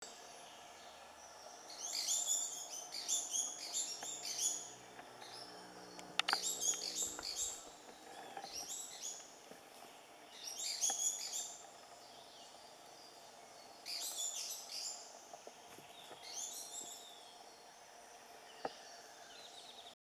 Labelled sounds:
Crested Ant Tanager (Habia cristata)
- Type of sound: song
- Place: Libano, Tolima, Colombia
- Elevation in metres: 1200
- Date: 2014-10-03 09:00
- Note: 5 individuos forrajeando sobre un arroyo, bosque subtropical. Five individuals foraging over a stream, subtropical forest